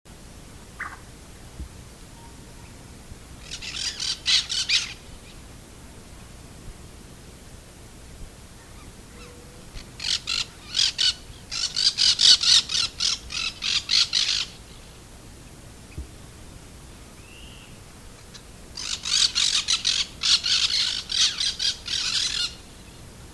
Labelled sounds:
Brown-throated Parakeet (Eupsittula pertinax)
- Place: PNN Tayrona, sectores Cañaveral y Arrecifes, Colombia
- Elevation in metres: 155
- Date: 1996-01-09